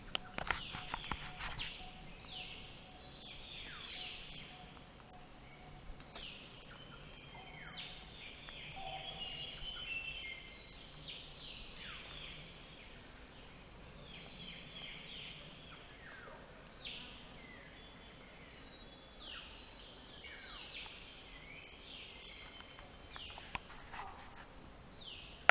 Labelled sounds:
White-winged Cuckooshrike (Edolisoma ostentum)
- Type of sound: call
- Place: sibilaw, Philippines
- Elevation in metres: 700
- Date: 2017-03-21 08:00
- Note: chup..chup... call in background